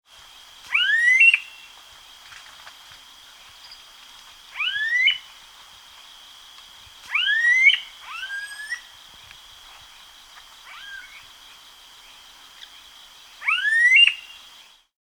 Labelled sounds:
Smooth-billed Ani (Crotophaga ani)
- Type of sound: call